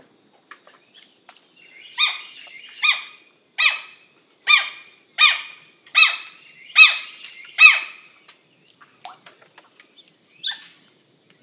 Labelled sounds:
Red-shouldered Hawk (Buteo lineatus)
- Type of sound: call
- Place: Fort Drum Marsh, Indian River County, Florida, United States
- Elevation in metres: 20
- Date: 2022-03-05 07:27